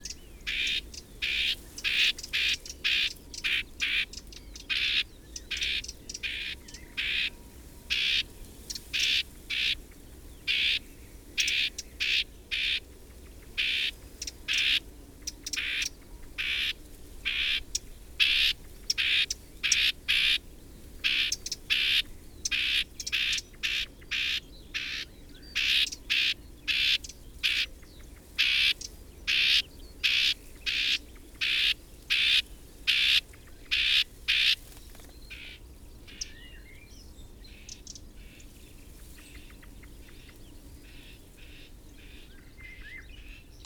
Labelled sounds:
Common Whitethroat (Curruca communis)
- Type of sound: call
- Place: Ryedale District (near Helperthorpe), North Yorkshire, England, United Kingdom
- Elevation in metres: 90
- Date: 2016-06-05 07:12